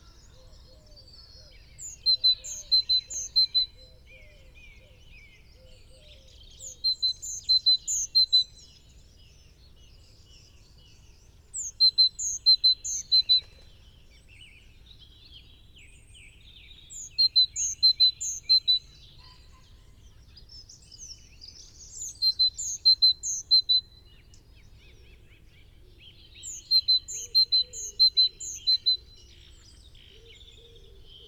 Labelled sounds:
Great Tit (Parus major)
- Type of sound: song